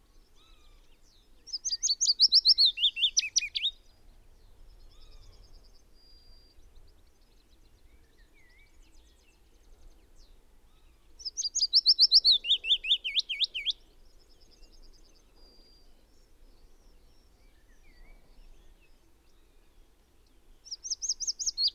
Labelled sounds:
Willow Warbler (Phylloscopus trochilus)
- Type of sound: song